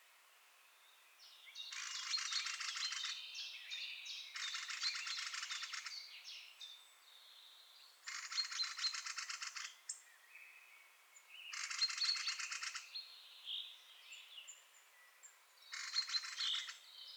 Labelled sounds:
Mistle Thrush (Turdus viscivorus)
- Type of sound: alarm call